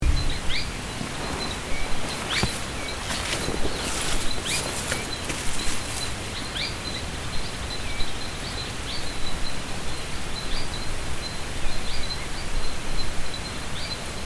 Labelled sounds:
Azara's Spinetail (Synallaxis azarae)
- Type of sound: song
- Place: Reserva Guaquira, Vereda Pueblo Nuevo, Ubaque, Cundinamarca, Colombia
- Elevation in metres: 2800
- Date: 2017-03-19 15:00
- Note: Male seen and heard foraging with a female at forest edge of elfin forest. Recording distance was 10 meters